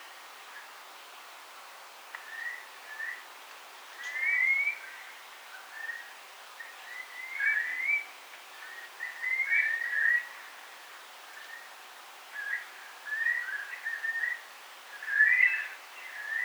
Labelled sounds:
Eurasian Curlew (Numenius arquata)